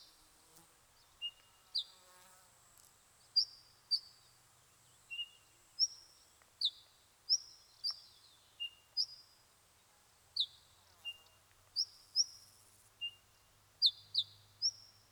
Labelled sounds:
Ortolan Bunting (Emberiza hortulana)
- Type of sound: call